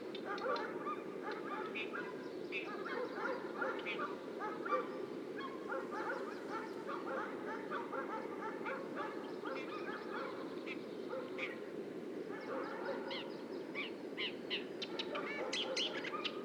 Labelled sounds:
Thick-billed Warbler (Arundinax aedon)
- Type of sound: song